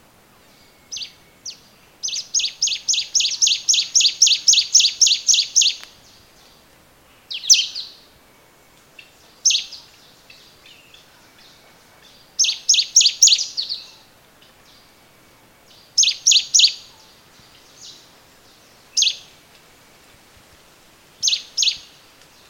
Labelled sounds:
Rufescent Prinia (Prinia rufescens)
- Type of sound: call, song
- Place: Sabsadao Station, Thablan National Park, Thailand
- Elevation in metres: 280
- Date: 2014-03-11 09:00
- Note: Two or three birds in grasses, in low stature secondary forest, east of ranger station